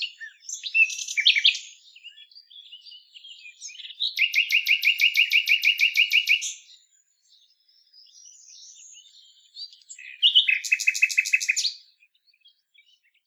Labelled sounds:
Common Nightingale (Luscinia megarhynchos)
- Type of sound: song